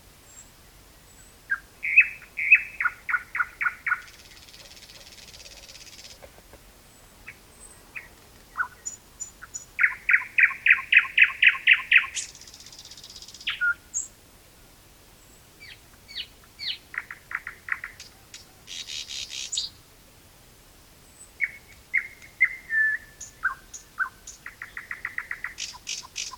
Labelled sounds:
Thrush Nightingale (Luscinia luscinia)
- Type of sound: song